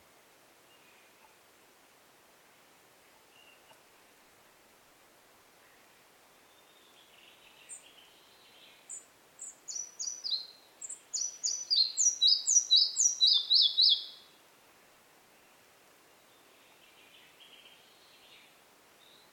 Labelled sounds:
Red-breasted Flycatcher (Ficedula parva)
- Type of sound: song